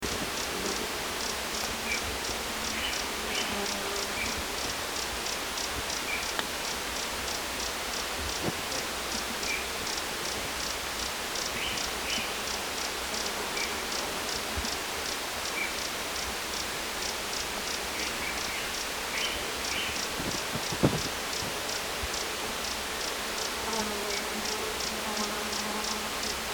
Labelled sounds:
Sapphire-spangled Emerald (Chionomesa lactea)
- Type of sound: call
- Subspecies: lactea
- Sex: male
- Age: adult
- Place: Parque Natural Augusto Rushi, São José dos Campos, SP, Brazil
- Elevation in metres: 750
- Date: 2021-08-23 17:00